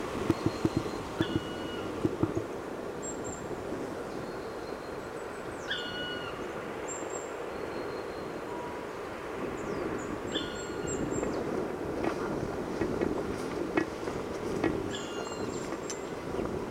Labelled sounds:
Black Woodpecker (Dryocopus martius)
- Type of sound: call
- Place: Carolles, Manche, Normandie, France
- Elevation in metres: 60
- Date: 2021-10-25 12:00